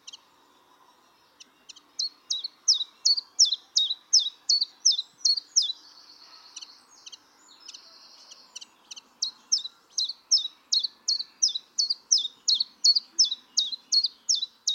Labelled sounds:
Common Chiffchaff (Phylloscopus collybita)
- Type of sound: song